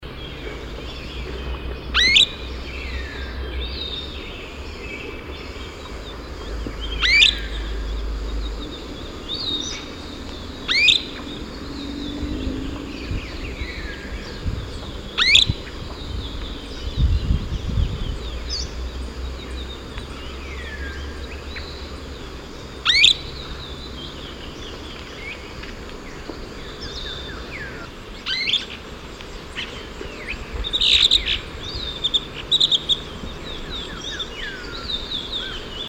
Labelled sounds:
Mottle-backed Elaenia (Elaenia gigas)
- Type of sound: call
- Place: Napo: Tena, Ecuador
- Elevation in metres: 518
- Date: 1991-12-15